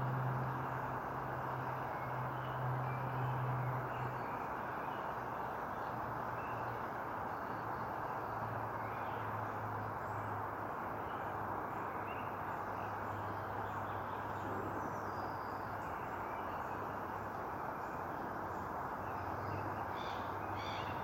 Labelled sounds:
Red-breasted Flycatcher (Ficedula parva)
- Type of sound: song